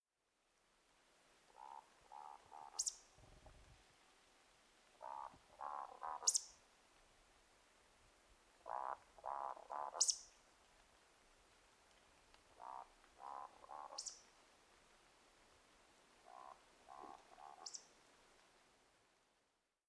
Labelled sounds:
Eurasian Woodcock (Scolopax rusticola)
- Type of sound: flight call, song
- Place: Väänikvere, Tartu, Tartu maakond, Estonia
- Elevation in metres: 50
- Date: 2020-07-08 23:00
- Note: Water dripping from leaves somewhat disturbing the record. HPF applied